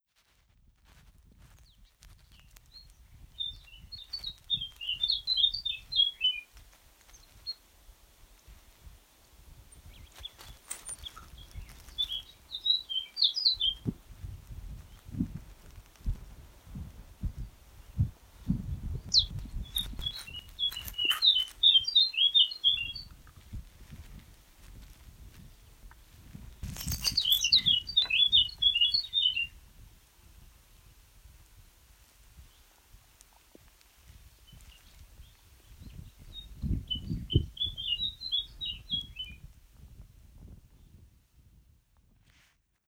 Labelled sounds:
Eurasian Blackcap (Sylvia atricapilla)
- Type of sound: song
- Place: Ostholstein (near Ahrensbök), Schleswig-Holstein, Germany
- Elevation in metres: 50
- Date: 2020-04-23 14:30